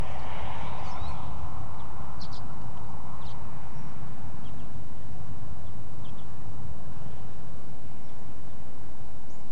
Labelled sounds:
Lesser Redpoll (Acanthis cabaret)
- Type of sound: flight call
- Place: Ballyvoge, Cork, County Cork, Ireland
- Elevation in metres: 50
- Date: 2021-10-29 08:00